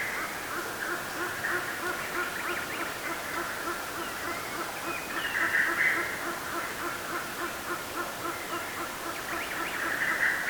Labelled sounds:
Silvery-cheeked Hornbill (Bycanistes brevis)
- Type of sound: call
- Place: Suni camp, Chita Forest, southern Udzungwa Scarp, Tanzania
- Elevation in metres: 1502
- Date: 2019-07-22 07:17